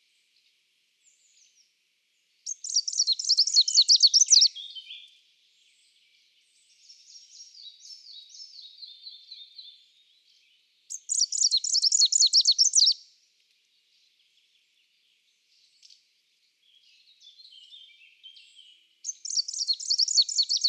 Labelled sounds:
Greenish Warbler (Phylloscopus trochiloides)
- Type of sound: song